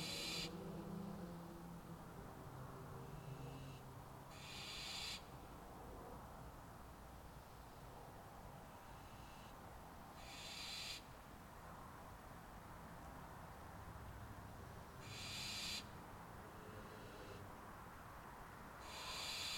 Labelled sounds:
Western Barn Owl (Tyto alba)